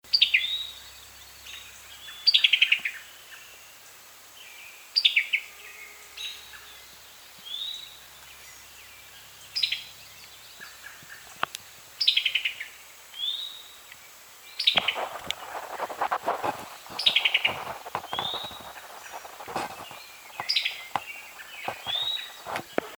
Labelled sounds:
Summer Tanager (Piranga rubra)
- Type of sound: call
- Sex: male
- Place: Tama (near Burlington), Des Moines, Iowa, United States
- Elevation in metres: 220
- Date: 2018-07-17 18:00
- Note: Calling from edge of deciduous forest, about 40ft away